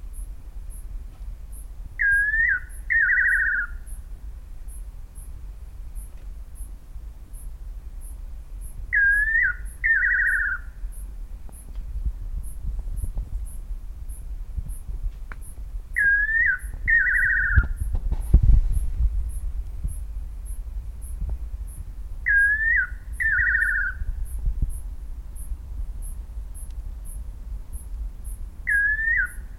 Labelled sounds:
Black-shouldered Nightjar (Caprimulgus nigriscapularis)
- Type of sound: song